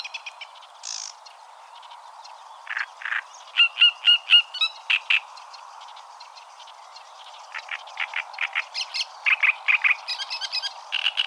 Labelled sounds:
Great Reed Warbler (Acrocephalus arundinaceus)
- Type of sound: song